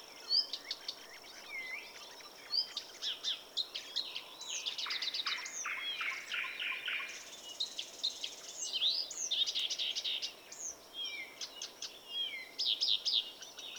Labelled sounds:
Blyth's Reed Warbler (Acrocephalus dumetorum)